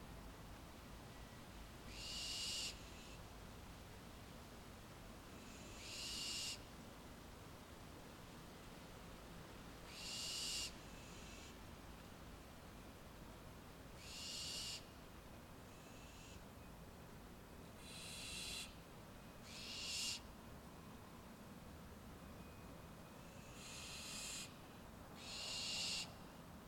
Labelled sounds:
Western Barn Owl (Tyto alba)
- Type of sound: begging call